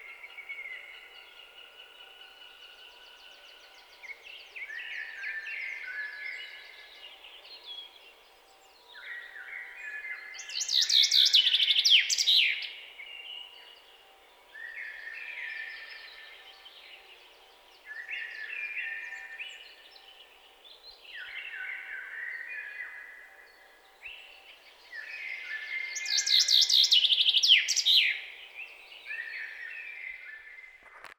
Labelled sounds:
Common Chaffinch (Fringilla coelebs)
- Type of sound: song